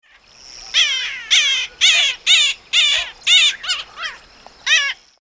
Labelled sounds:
Stresemann's Bushcrow (Zavattariornis stresemanni)
- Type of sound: begging call, call
- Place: Dida Tuyura, Yabello Wildlife Sanctuary, Ethiopia
- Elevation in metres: 1500
- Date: 2013-05-21 17:00